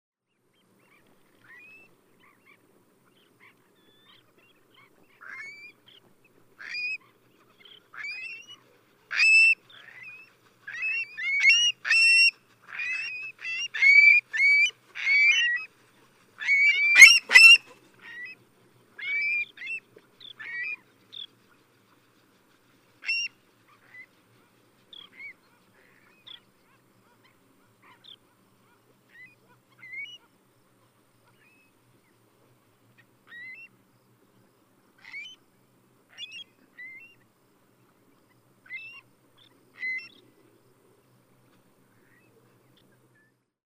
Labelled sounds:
Long-billed Curlew (Numenius americanus)
- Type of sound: flight call
- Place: Twin Lakes Golf Course, Willcox, Arizona, United States
- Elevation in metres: 1300
- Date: 2019-08-01 16:29
- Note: flock took flight when Northern Harrier flew by